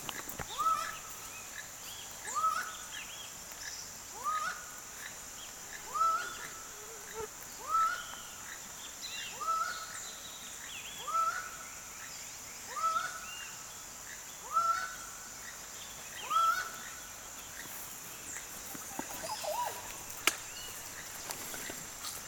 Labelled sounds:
Laughing Falcon (Herpetotheres cachinnans)
- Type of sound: call
- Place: Area of Selva Bananito lodge, Limón, Costa Rica
- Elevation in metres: 100
- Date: 2018-03-10 07:30